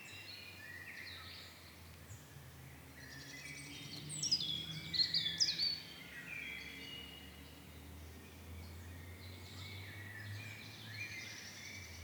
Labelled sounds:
European Robin (Erithacus rubecula)
- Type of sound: song